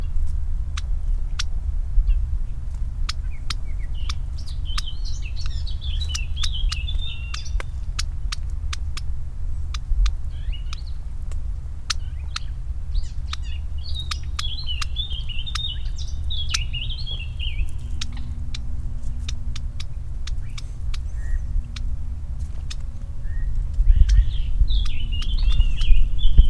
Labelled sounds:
Savi's Warbler (Locustella luscinioides)
- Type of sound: call
- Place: Tesa di Martignana Po Cremona, Italy
- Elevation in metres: 28
- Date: 2011-03-29 07:45